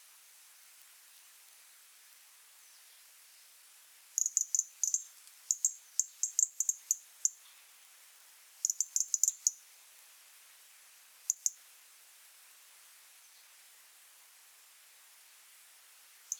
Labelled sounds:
Blue-fronted Redstart (Phoenicurus frontalis)
- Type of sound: call